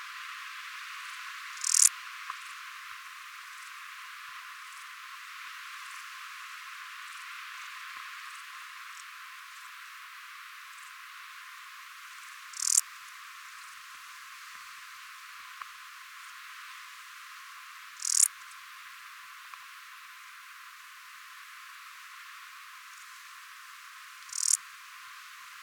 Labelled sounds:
Stal's Saddle Bush-cricket (Lluciapomaresius stalii)
- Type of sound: calling song